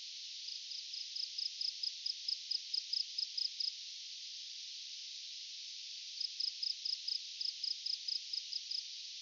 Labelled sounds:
Velarifictorus aspersus
- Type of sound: calling song
- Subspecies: aspersus
- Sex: male
- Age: adult
- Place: West Java, Bogor, Botanical Garden, Indonesia
- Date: 1993-03-23
- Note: Filename: 0643vela.wav; light: dark; tape no.: SO3/93; filter: cut below 500 Hz; Beleg